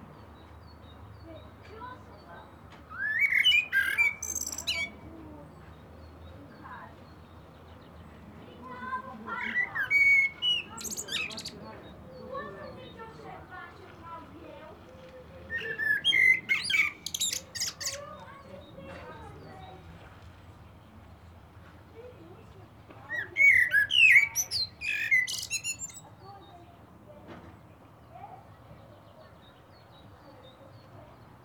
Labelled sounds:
Common Blackbird (Turdus merula)